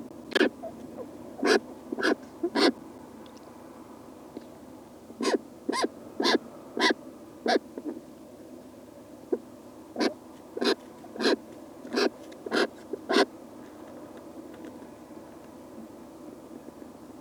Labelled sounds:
Snow Petrel (Pagodroma nivea)
- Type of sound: call